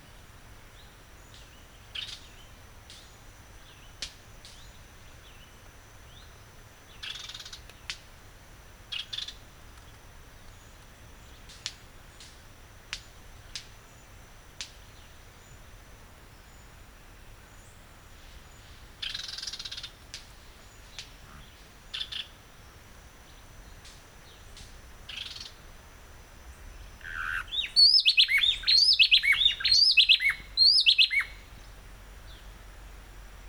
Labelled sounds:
Bay Wren (Cantorchilus nigricapillus)